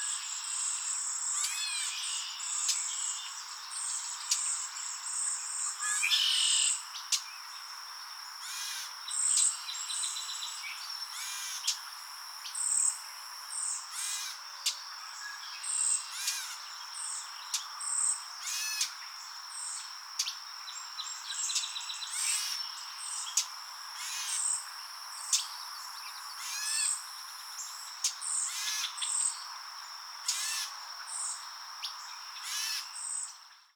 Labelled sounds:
Cedar Waxwing (Bombycilla cedrorum)
- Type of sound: begging call